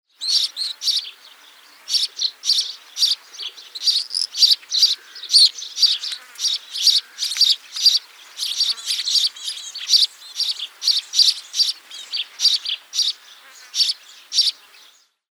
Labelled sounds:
House Sparrow (Passer domesticus)
- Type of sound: call
- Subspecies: domesticus
- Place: Menshuk, Akmola, Kazakhstan
- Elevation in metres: 350
- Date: 2013-06-18 12:00